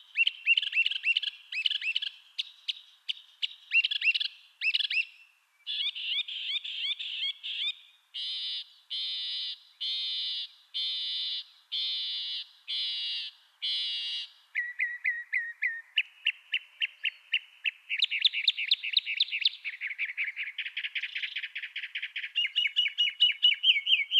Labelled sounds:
Northern Mockingbird (Mimus polyglottos)
- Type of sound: song